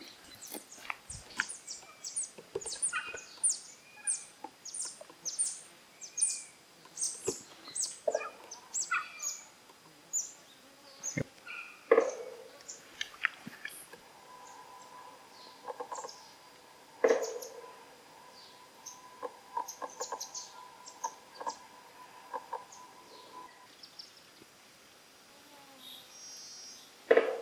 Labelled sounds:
Chapman's Swift (Chaetura chapmani)
- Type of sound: flight call
- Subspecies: chapmani
- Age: adult
- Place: Sinop, Mato Grosso, Rio azul, Brazil
- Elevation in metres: 320
- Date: 2022-09-22 18:06
- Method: in the hand